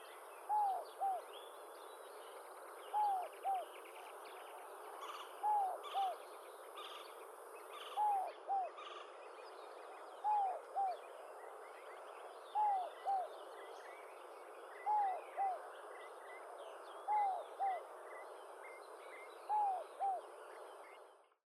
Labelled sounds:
Inca Dove (Columbina inca)
- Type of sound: song